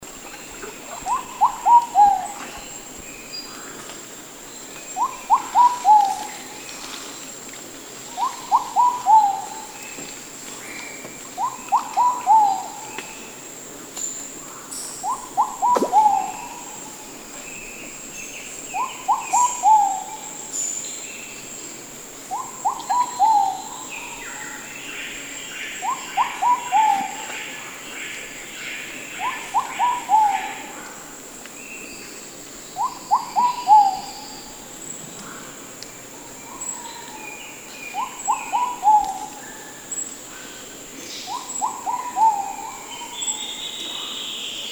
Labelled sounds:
Ruddy Pigeon (Patagioenas subvinacea)
- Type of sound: song
- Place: Anavilhanas Archipelago, Amazonas, Brazil
- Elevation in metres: 10
- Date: 2001-07-02 08:46
- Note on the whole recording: flooded igapó forest